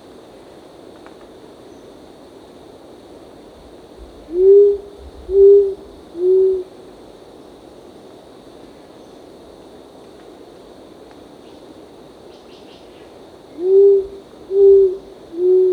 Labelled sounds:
Short-toed Coucal (Centropus rectunguis)
- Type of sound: song